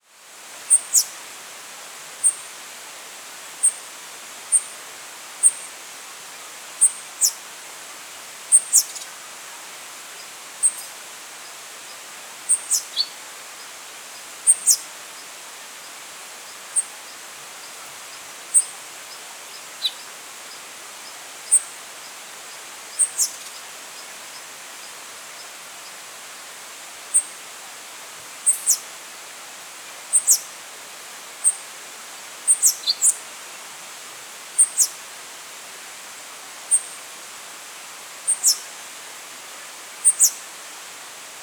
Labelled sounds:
Lemon-rumped Tanager (Ramphocelus icteronotus)
- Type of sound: song
- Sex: male
- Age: adult
- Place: Otongachi Reserve, Ecuador
- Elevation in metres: 850
- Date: 2023-07-12 08:00